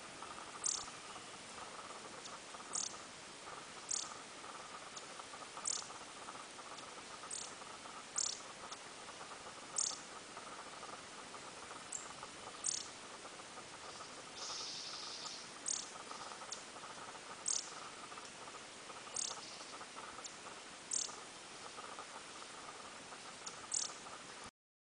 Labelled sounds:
Black-throated Bushtit (Aegithalos concinnus)
- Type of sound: call